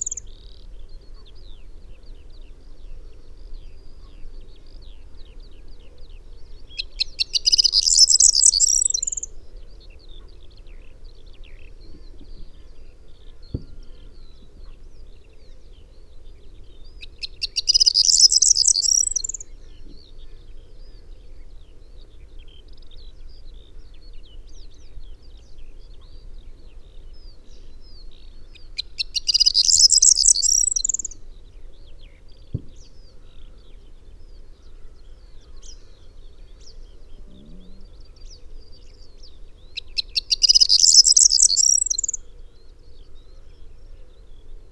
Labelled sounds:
Corn Bunting (Emberiza calandra)
- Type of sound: song